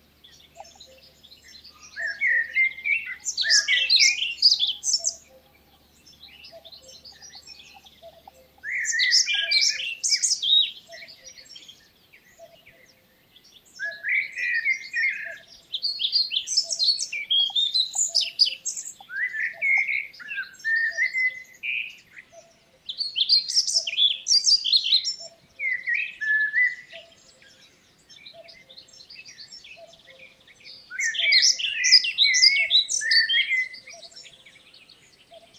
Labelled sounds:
European Pied Flycatcher (Ficedula hypoleuca)
- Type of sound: song